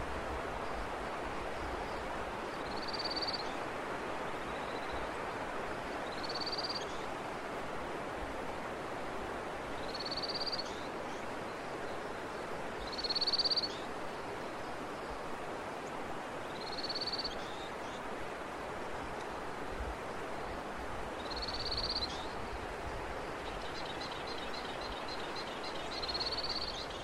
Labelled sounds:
White-chinned Thistletail (Asthenes fuliginosa)